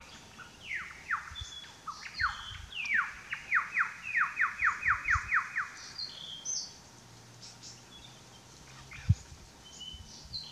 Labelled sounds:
Superb Lyrebird (Menura novaehollandiae)
- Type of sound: song
- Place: Cotter River, Australian Capital Territory, Australia
- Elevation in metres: 600
- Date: 2020-07-18 08:42